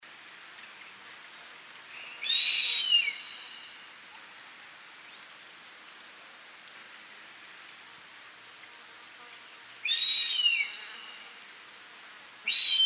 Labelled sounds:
Harpy Eagle (Harpia harpyja)
- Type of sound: call
- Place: Estação Veracel, Porto Seguro, Bahia, Brazil
- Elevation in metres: 80
- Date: 2004-02-08 9:40
- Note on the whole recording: DCB 468-16, male perched